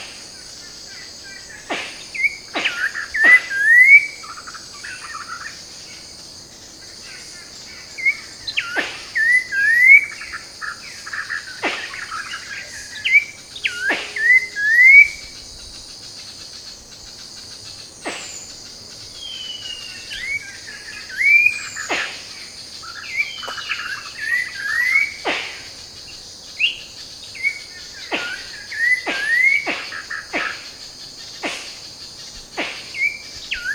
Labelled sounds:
Tanzanian Illadopsis (Illadopsis distans)
- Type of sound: song